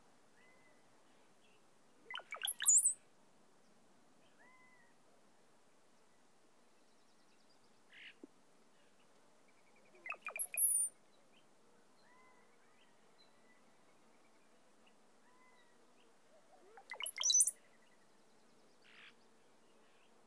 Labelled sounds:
Brown-headed Cowbird (Molothrus ater)
- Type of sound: song
- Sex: male
- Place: Parker, La Paz County, Arizona, United States
- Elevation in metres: 110
- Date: 2014-04-25 09:45
- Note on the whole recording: Note that I think - but I'm not sure - that the sound like a Vermilion Flycatcher song is actually a Phainopepla, a call that they give regularly though not very commonly. A Phainopepla male was present attending a fledgling, whereas I didn't record Vermilion Flycatcher on this survey